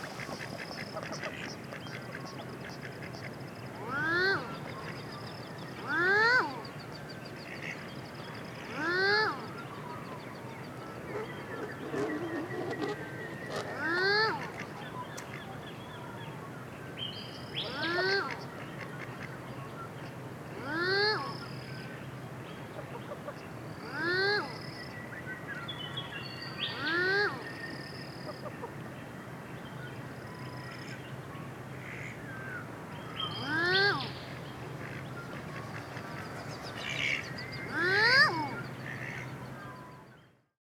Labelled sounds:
Maned Duck (Chenonetta jubata)
- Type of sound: call